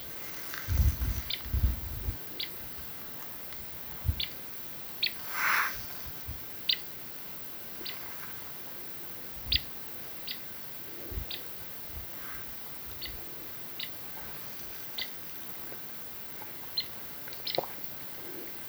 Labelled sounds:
Puna Plover (Charadrius alticola)
- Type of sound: call
- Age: adult
- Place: San Pedro de Atacama, El Loa, Antofagasta, Chile
- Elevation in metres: 4200
- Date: 2022-12-31 09:00